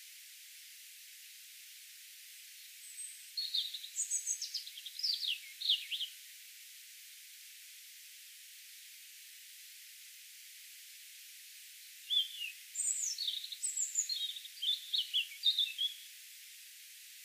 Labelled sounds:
European Robin (Erithacus rubecula)
- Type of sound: song